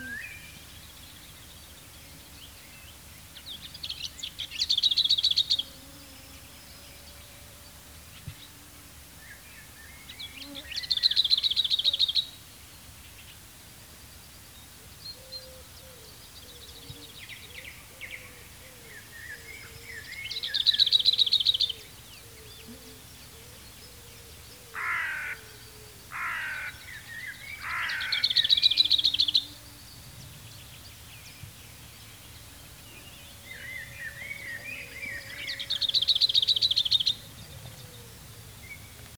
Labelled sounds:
Lesser Whitethroat (Curruca curruca)
- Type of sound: song